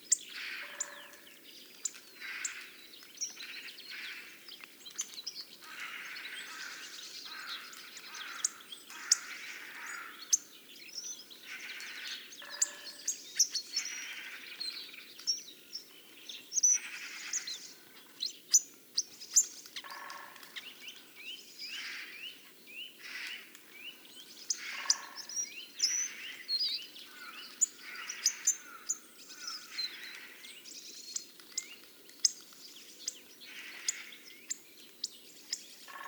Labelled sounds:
Hawfinch (Coccothraustes coccothraustes)
- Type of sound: song